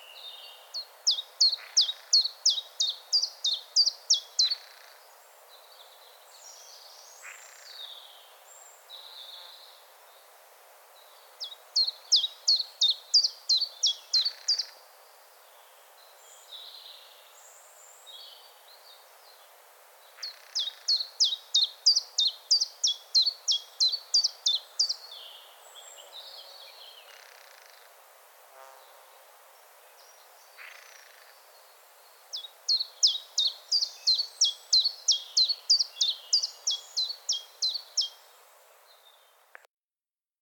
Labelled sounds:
Common Chiffchaff (Phylloscopus collybita)
- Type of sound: song